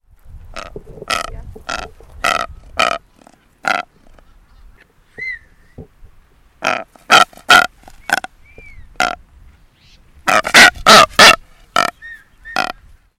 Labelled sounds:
Blue-footed Booby (Sula nebouxii)
- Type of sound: alarm call
- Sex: male
- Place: Isla Lobos, Ecuador
- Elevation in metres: 0
- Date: 2016-08-02 15:00
- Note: Male bird at nest calling aggressively to defend nest and chick